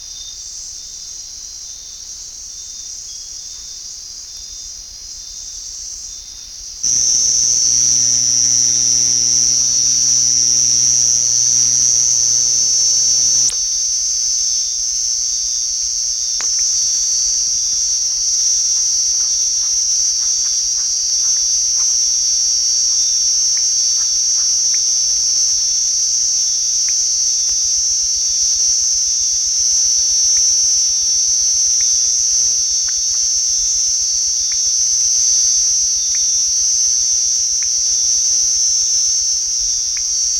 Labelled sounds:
Blackish Nightjar (Nyctipolus nigrescens)